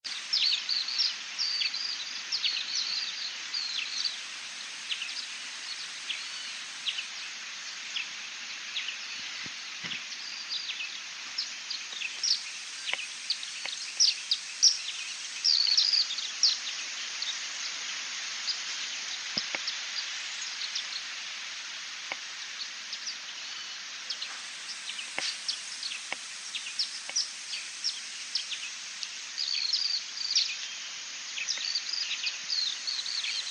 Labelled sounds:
Grey-rumped Swift (Chaetura cinereiventris)
- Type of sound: call, song
- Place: Pedras Grandes, Santa Catarina, Brazil
- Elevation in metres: 320
- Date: 2012-02-01 11:30